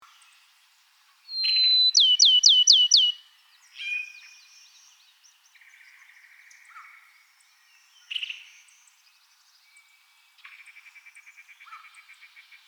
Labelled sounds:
Bachman's Sparrow (Peucaea aestivalis)
- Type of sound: song
- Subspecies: illinoensis
- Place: Buffalo Creek, Ouachita NF, Scott Co., Arkansas, United States
- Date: 2009-04-28 09:00